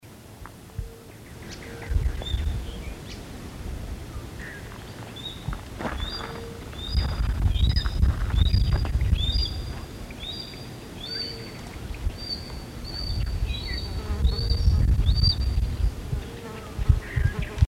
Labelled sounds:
Harris's Hawk (Parabuteo unicinctus)
- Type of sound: begging call
- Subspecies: harrisi
- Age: juvenile
- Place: Guayas: Colinas de Engunga, Ecuador
- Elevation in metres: 50
- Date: 2003-01-13 18:20